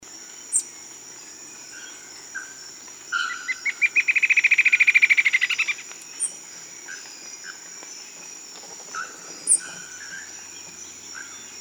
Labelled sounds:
Bahia Antwren (Herpsilochmus pileatus)
- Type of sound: call, song
- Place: Camamu, BA. Near Orojó, Brazil
- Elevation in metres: 160
- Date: 2001-11-04 05:58